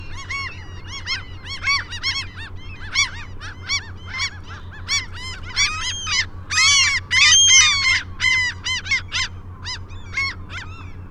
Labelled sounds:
Common Gull (Larus canus)
- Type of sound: call, flight call
- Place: Suffolk Coastal District, Suffolk, England, United Kingdom
- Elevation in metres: 0
- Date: 2010-05-05 04:45
- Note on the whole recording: Common gull calls ... RSPB Havergate Island ... not filtered ... parabolic ... background noise